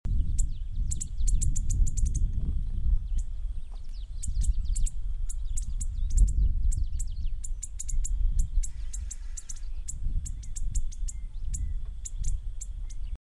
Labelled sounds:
Shrike-like Tanager (Neothraupis fasciata)
- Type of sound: alarm call
- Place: Laguna Blanca, Dep. San Pedro, Paraguay
- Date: 2008-10-20
- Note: Response to playback, flock of 4 birds